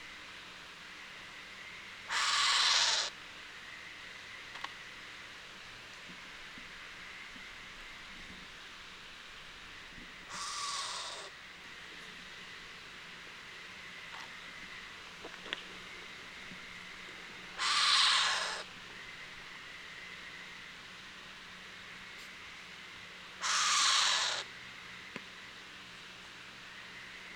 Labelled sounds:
Eastern Screech Owl (Megascops asio)
- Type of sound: call